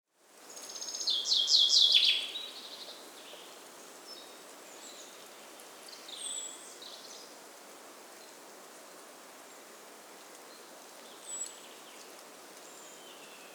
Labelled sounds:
Common Chaffinch (Fringilla coelebs)
- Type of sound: song
- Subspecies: transcaspia
- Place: Makarud, Mazandaran Province, Iran
- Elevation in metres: 1400
- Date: 2022-04-19 13:25